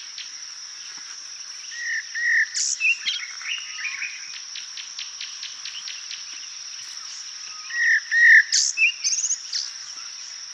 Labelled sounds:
Bare-eyed Thrush (Turdus tephronotus)